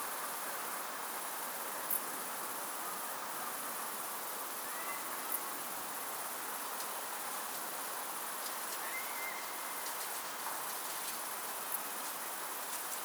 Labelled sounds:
Eurasian Curlew (Numenius arquata)
- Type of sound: nocturnal flight call
- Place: Montreuil, Seine-Saint-Denis, Île-de-France, France
- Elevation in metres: 120
- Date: 2020-09-14 21:00